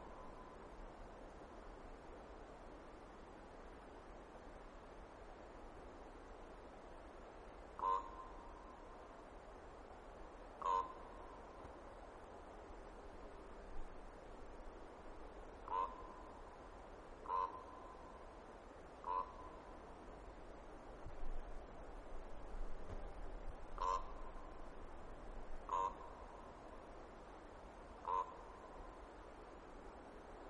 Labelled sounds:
Northern Raven (Corvus corax)
- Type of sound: call